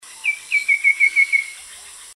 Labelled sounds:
Golden Babbler (Cyanoderma chrysaeum)
- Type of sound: song
- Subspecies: assimile
- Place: Kaeng Krachan National Park, KM 26-29, Phetchaburi, Thailand
- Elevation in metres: 750
- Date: 2012-01-25